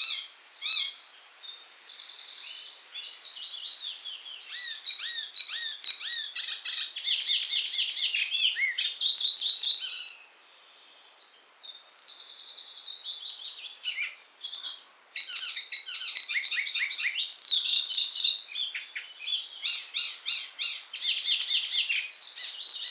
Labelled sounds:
Icterine Warbler (Hippolais icterina)